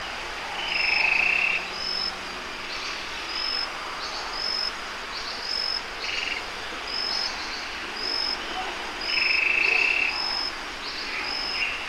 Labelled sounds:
Yellow Tyrannulet (Capsiempis flaveola)